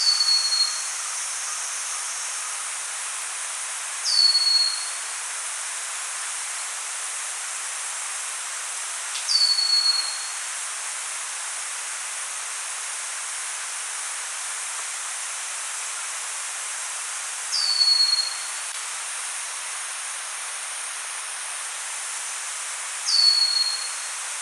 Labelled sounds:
Blue Whistling Thrush (Myophonus caeruleus)
- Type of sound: call